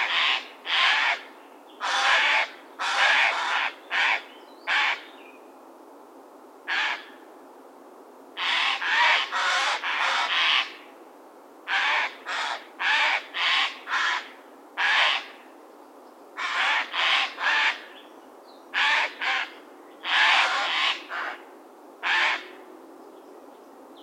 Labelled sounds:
Eurasian Jay (Garrulus glandarius)
- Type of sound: call